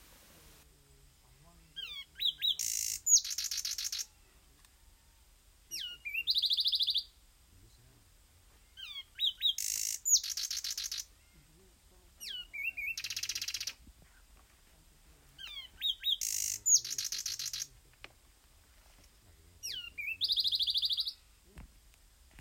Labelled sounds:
Zapata Wren (Ferminia cerverai)
- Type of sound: song
- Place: Cienaga de Zapata--San Tomas, Matanzas, Cuba
- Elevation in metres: 0
- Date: 2019-12-26 07:52